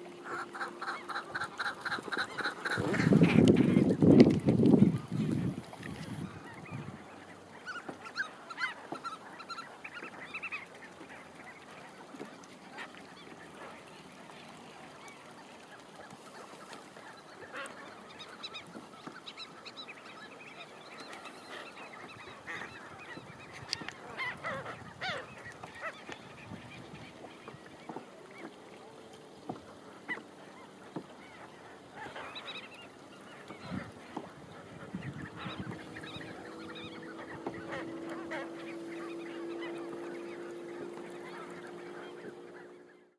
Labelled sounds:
Fluttering Shearwater (Puffinus gavia)
- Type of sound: call